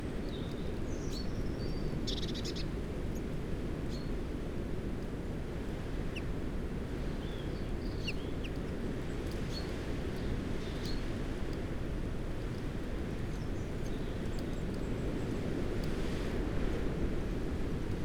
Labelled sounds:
Eurasian Blue Tit (Cyanistes caeruleus)
- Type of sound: call
- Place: Ryedale District (near West Lutton), North Yorkshire, England, United Kingdom
- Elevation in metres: 90
- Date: 2017-01-31 08:16